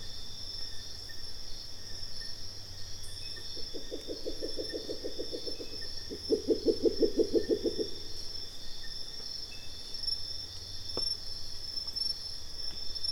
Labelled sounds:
Spectacled Owl (Pulsatrix perspicillata)
- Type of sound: song